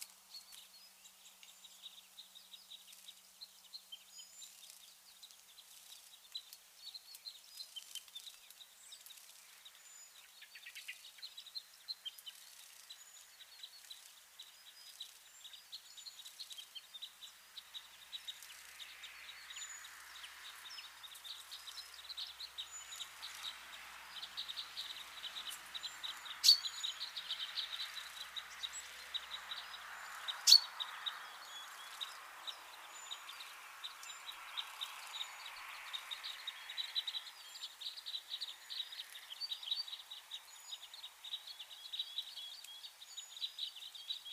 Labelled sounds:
Common Chaffinch (Fringilla coelebs)
- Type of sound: call